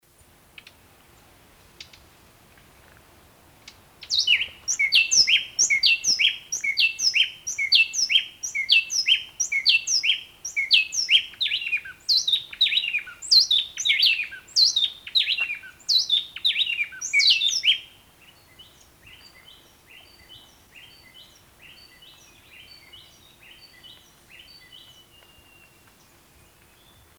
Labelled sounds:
Grey-breasted Wood Wren (Henicorhina leucophrys)
- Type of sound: call, song
- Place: Pichincha: Tandayapa ridge 3 km SSW Tandayapa, Ecuador
- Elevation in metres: 2250
- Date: 2005-10-11 08:00
- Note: 2 countersinging birds or a pair duetting, possibly one of these birds the same as photo and blood sample. Humid forest